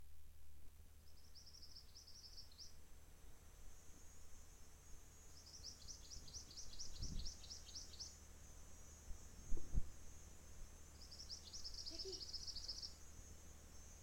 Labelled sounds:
Scarlet Minivet (Pericrocotus speciosus)
- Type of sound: song
- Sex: male
- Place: SAFE project, Sabah, Borneo, Malaysia
- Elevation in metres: 383
- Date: 2019-12-10 15:14